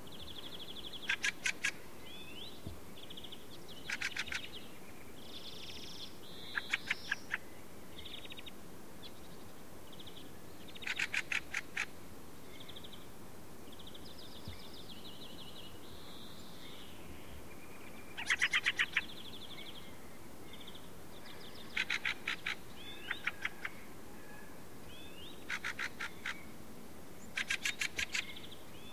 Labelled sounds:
Fieldfare (Turdus pilaris)
- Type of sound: Song